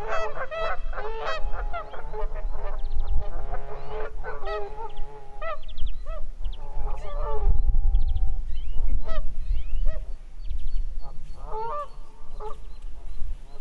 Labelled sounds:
Canada Goose (Branta canadensis)
- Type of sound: call